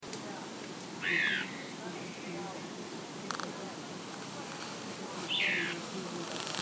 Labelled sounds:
Highland Elaenia (Elaenia obscura)
- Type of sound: call
- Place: Santuario Historico Machu Picchu, Urubamba, Cuzco, Peru
- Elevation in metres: 2900
- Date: 2019-08-19 09:00
- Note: Any help?